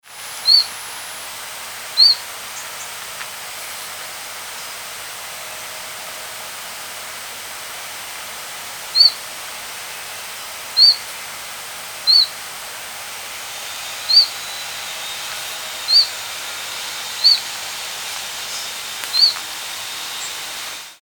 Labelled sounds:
Common Chiffchaff (Phylloscopus collybita)
- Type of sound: call
- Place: Bromley by Bow, London, United Kingdom
- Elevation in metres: 5
- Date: 2011-11-08 10:40
- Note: Calling from bushes alongside a creek, present at least since yesterday